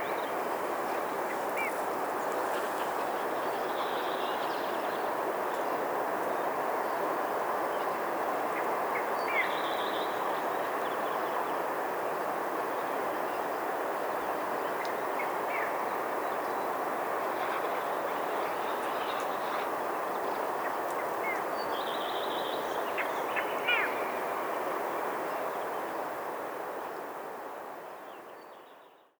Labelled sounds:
Solitary Snipe (Gallinago solitaria)
- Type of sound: flight call